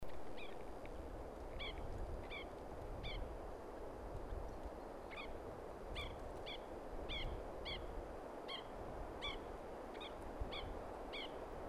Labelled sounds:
White-breasted Nuthatch (Sitta carolinensis)
- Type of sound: call
- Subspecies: alexandrae
- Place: Observatorio area, Sierra San Pedro Martir, Baja California, Mexico
- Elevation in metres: 2600
- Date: 2010-09-25